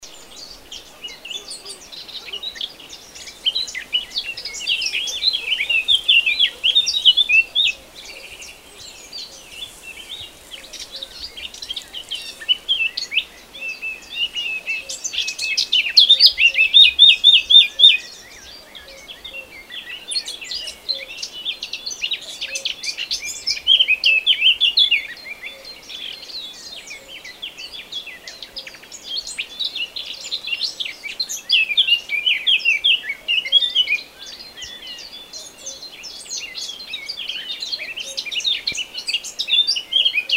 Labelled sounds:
Eurasian Blackcap (Sylvia atricapilla)
- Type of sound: song
- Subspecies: atricapilla
- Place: Domaine du Rey, Lignairolles, France
- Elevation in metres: 300
- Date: 2011-05-09
- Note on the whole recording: One of four Blackcaps in this section of woods, Singing from thick blackberry and four year regrowth in an old clearcut